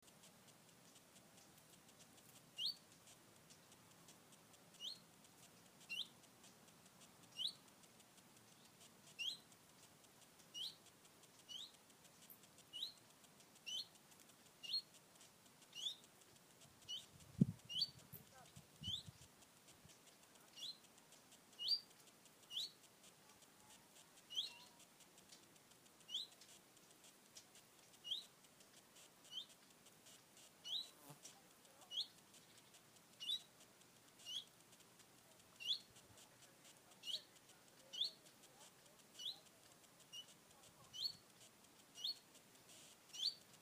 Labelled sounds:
Willow Warbler (Phylloscopus trochilus)
- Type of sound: call
- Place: Gedser, Gedser bird observatory and ringing station (GFU), Denmark
- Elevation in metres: 0
- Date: 2015-08-09 00:00